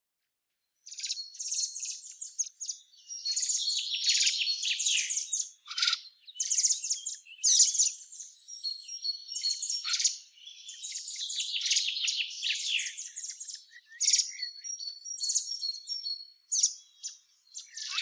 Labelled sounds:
Common Blackbird (Turdus merula)
- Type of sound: calls of fledglings
- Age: juvenile
- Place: Essen-Werden, Ruhrgebiet, Nordrhein-Westfalen, Germany
- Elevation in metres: 80
- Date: 2016-06-05 05:38